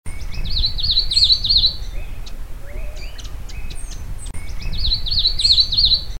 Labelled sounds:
Rufous-crowned Greenlet (Hylophilus poicilotis)
- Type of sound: song
- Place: Itamonte, Minas Gerais State - near road 354, Brazil
- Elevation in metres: 1